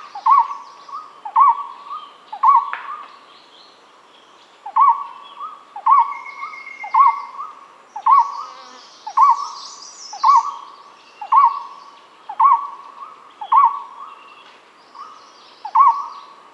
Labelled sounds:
Golden-throated Barbet (Psilopogon franklinii)
- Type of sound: song